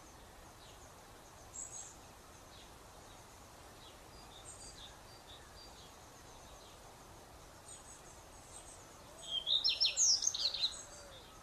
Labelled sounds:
Common Redstart (Phoenicurus phoenicurus)
- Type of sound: song